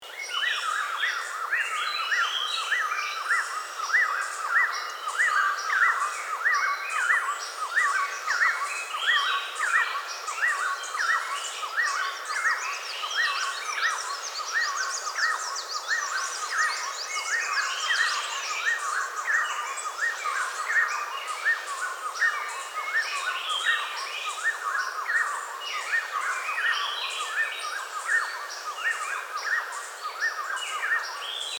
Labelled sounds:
Spotted Wood Quail (Odontophorus guttatus)
- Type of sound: call
- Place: Sendero Los Quetzales, Chiriqui Province, Panama
- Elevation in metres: 2350
- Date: 2009-03-22 07:00